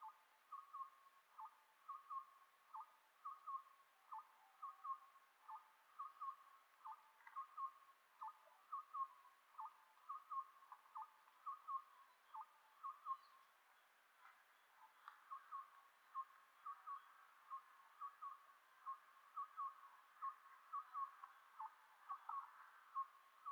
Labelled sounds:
Oriental Scops Owl (Otus sunia)
- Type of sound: song